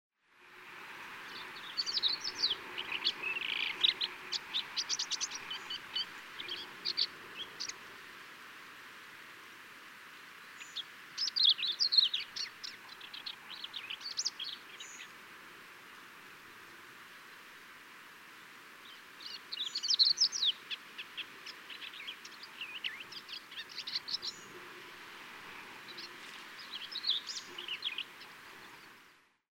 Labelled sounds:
Yellow-bellied Eremomela (Eremomela icteropygialis)